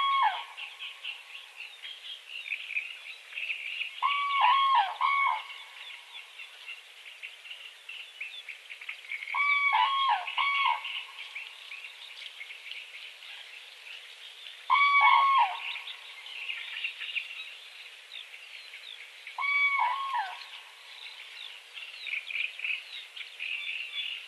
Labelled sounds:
Common Crane (Grus grus)